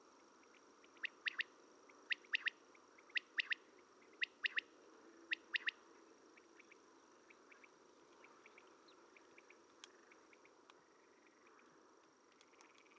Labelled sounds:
Common Quail (Coturnix coturnix)
- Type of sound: song
- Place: Graignes-Mesnil-Angot, Manche, Normandie, France
- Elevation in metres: 10
- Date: 2020-07-12 22:30